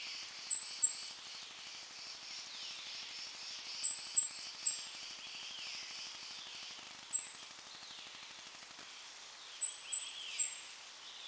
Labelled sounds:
Snowy-browed Flycatcher (Ficedula hyperythra)
- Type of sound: song